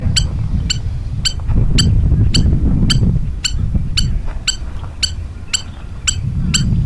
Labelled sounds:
Black-winged Stilt (Himantopus himantopus)
- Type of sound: call
- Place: Sakumono, Tema Metropolitan, Greater Accra Region, Ghana
- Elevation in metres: 0
- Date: 2016-11-22 11:00